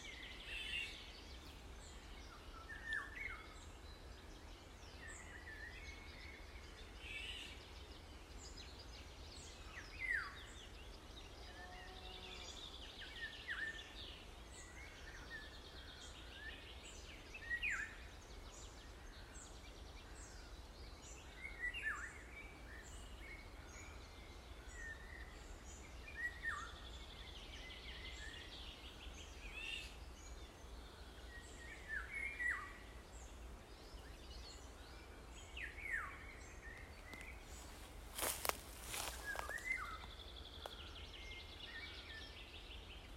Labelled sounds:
Eurasian Golden Oriole (Oriolus oriolus)